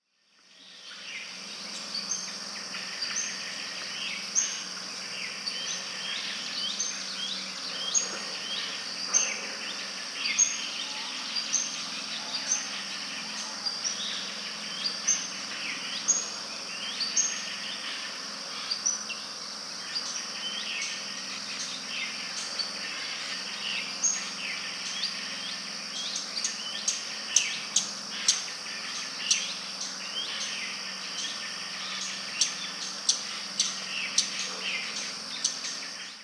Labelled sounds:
Plain Flowerpecker (Dicaeum minullum)
- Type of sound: call
- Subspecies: olivaceum
- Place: Thikhong Substation, Thung Yai Naresuan Wildlife Sanctuary, Thailand
- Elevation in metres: 800
- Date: 2017-12-09 07:30